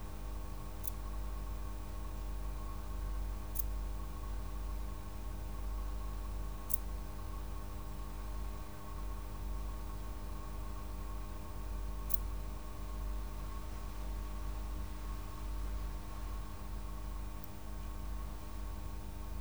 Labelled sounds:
Stictophaula armata